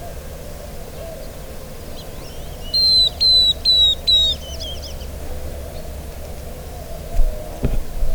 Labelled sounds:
Northern Beardless Tyrannulet (Camptostoma imberbe)
- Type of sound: call
- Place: Topolobampo, Ahome, Sinaloa, Mexico
- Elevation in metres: 40
- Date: 2020-06-17 07:00